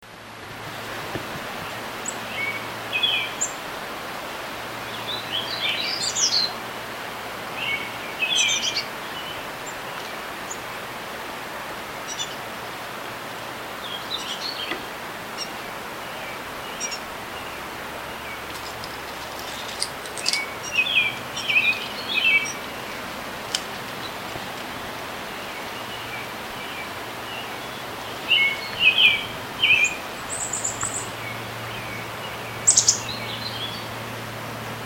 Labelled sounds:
Black-capped Chickadee (Poecile atricapillus)
- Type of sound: call
- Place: Wildwood Recreation Area, Clackamas County, Oregon, United States
- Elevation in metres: 380
- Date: 2018-07-07 17:49